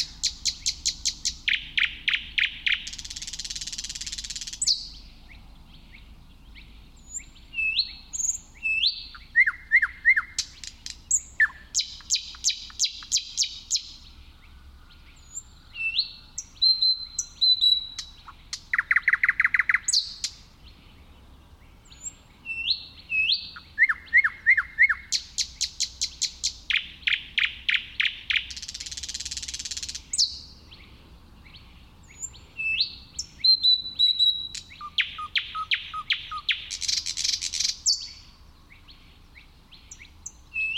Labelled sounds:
Thrush Nightingale (Luscinia luscinia)
- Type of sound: song